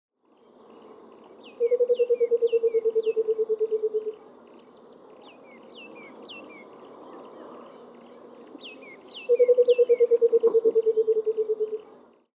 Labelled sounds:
White-browed Coucal (Centropus superciliosus)
- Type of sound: song
- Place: Kilimanjaro Golf and Wildlife Estate, Usa River, Arusha, Tanzania
- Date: 2019-10-28 07:00